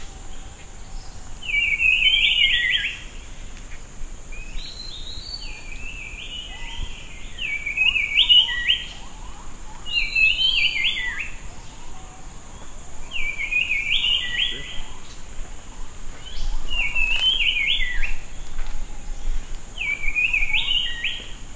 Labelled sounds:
Brown-cheeked Fulvetta (Alcippe poioicephala)
- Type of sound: song
- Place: Kaeng Krachan National Park, Thailand
- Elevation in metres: 340
- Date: 2015-02-05 07:30